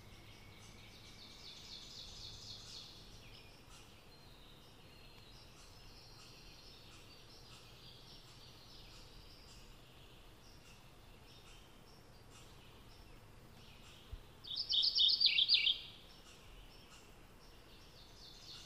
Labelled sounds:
Mourning Warbler (Geothlypis philadelphia)
- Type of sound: song